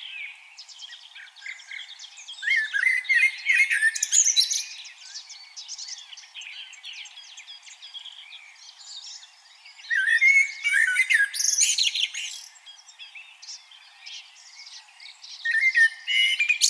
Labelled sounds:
Common Blackbird (Turdus merula)
- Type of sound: song